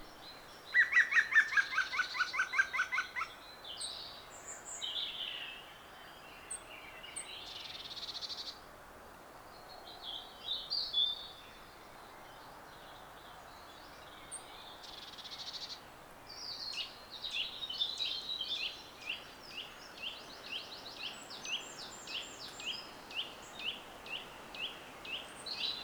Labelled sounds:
European Green Woodpecker (Picus viridis)
- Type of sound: song
- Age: adult
- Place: Bushey Norwood, Bath, Bath and North East Somerset, England, United Kingdom
- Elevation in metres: 170
- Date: 2020-04-19 07:32
- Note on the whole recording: Yaffle. The context of the recording is explained in XC553920 which was made a few minutes before. Edited below 1200 Hz very lightly and but mainly below 1000 Hz (8 dB) also below 300 Hz to reduce wind noise